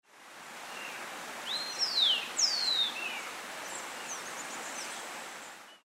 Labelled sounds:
Rufous-collared Sparrow (Zonotrichia capensis)
- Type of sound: song
- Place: Sendero Ecologico Aguaslindas, Versalles, Valle del Cauca, Colombia
- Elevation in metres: 1900
- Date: 2018-12-22 09:30